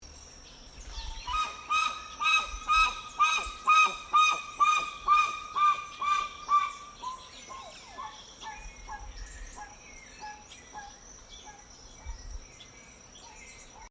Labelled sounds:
Crested Guan (Penelope purpurascens)
- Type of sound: call
- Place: Arenal Observatory Lodge, Fortuna, Costa Rica
- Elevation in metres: 750
- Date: 2016-07-26 06:00
- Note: Flying overhead over open garden into large tree directly above me. About 60-70ft away during recording